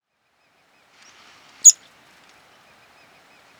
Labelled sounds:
Buff-bellied Pipit (Anthus rubescens)
- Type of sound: flight call
- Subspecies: rubescens
- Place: Arrondissement de Quimper (near Île-de-Sein), Finistère, Bretagne, France
- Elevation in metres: 10
- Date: 2023-10-04 09:30